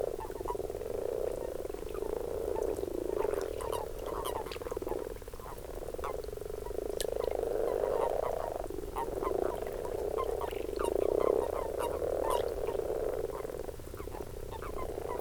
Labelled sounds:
Common Frog (Rana temporaria)
- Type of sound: advertisement call